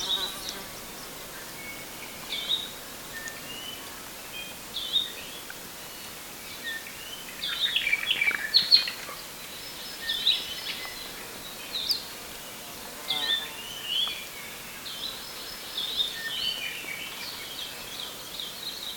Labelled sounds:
Hawaii Akepa (Loxops coccineus)